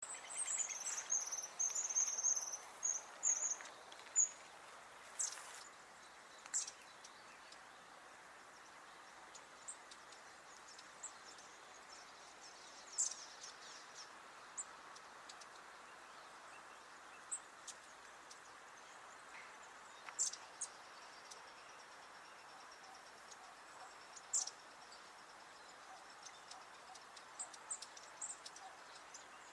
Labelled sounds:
Long-tailed Tit (Aegithalos caudatus)
- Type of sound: call, song
- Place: Praia Fluvial de Adaufe, Braga, Portugal
- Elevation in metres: 30
- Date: 2019-03-12 10:37